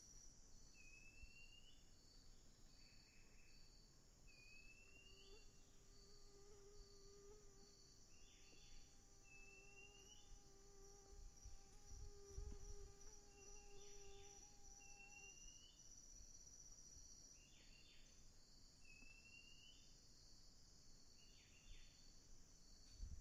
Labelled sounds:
White-masked Antbird (Pithys castaneus)
- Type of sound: song
- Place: San Lorenzo, Datem del Marañón pruwinsya, Loreto, Peru
- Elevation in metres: 150
- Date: 2017-07-08 08:00
- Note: Unmodified version. Location not exact, as on private property. Bird in background probably readily identifiable?